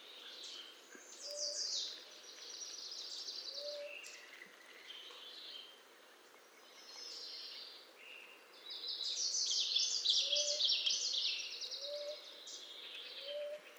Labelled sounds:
Common Ground Dove (Columbina passerina)
- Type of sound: song